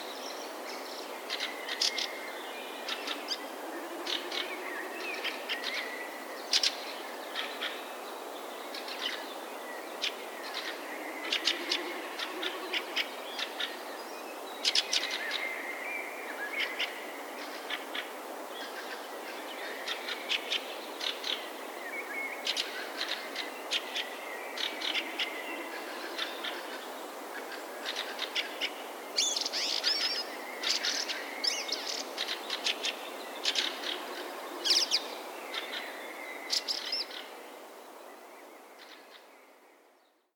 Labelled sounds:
Fieldfare (Turdus pilaris)